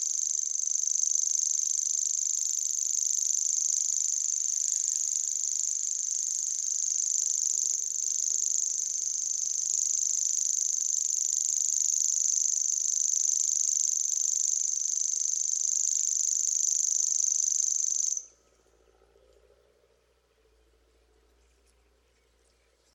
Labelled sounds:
Common Grasshopper Warbler (Locustella naevia)
- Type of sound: song